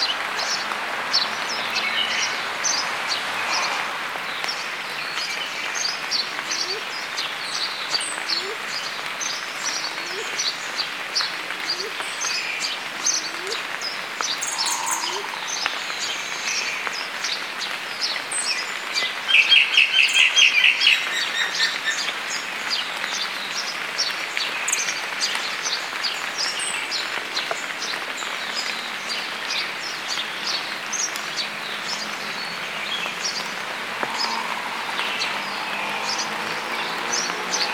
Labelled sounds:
House Sparrow (Passer domesticus)